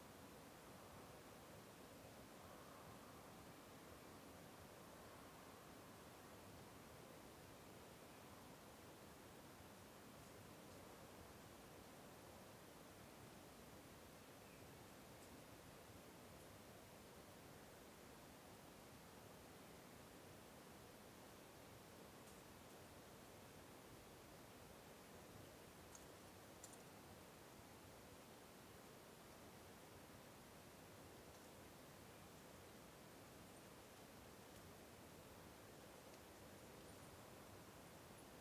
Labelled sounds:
Song Thrush (Turdus philomelos)